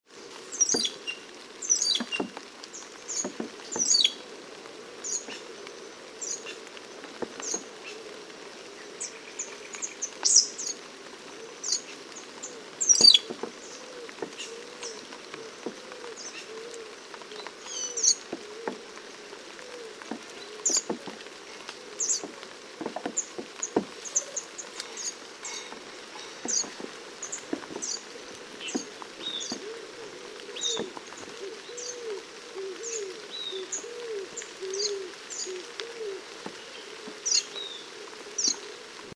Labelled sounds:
Cardinal Myzomela (Myzomela cardinalis)
- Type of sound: call
- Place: Ouvea, New Caledonia, France
- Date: 2009-07-01